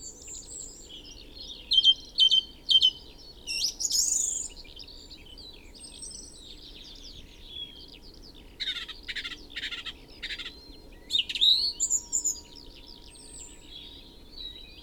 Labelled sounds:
Song Thrush (Turdus philomelos)
- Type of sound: song